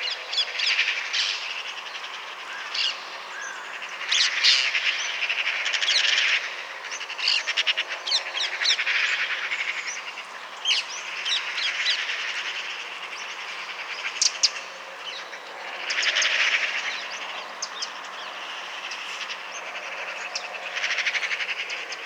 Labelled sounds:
Eurasian Magpie (Pica pica)